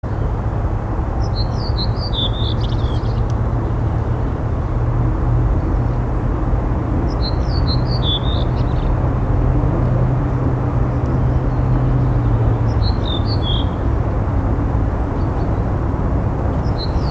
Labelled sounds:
Redwing (Turdus iliacus)
- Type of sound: song
- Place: Cheboksary, gorod Cheboksary, Chuvashia, Russian Federation
- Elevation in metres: 180
- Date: 2017-05-05 09:00